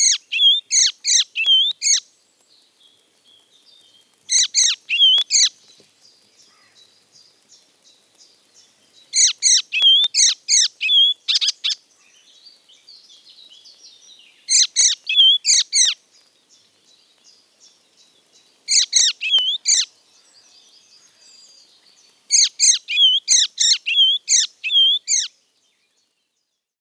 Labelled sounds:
Icterine Warbler (Hippolais icterina)
- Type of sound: song